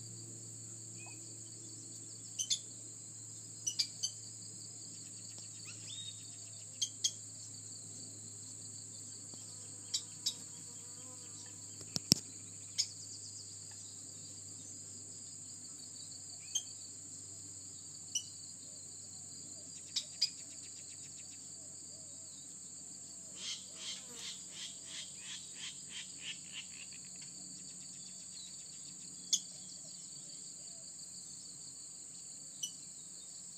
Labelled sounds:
Virginia Rail (Rallus limicola)